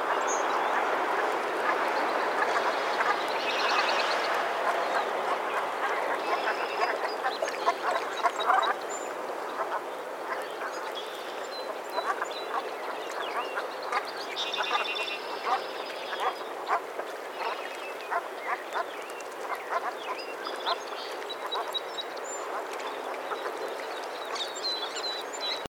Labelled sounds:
Brant Goose (Branta bernicla)
- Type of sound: call